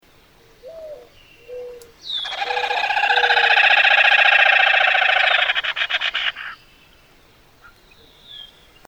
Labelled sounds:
Black Rail (Laterallus jamaicensis)
- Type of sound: call
- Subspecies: jamaicensis
- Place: Fort Lyon Marshes, Bent Co., Colorado, United States
- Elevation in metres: 1170
- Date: 2012-05-04 17:30
- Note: response to playback to XC100484, from an unseen pair of birds (one seen after playback of this cut)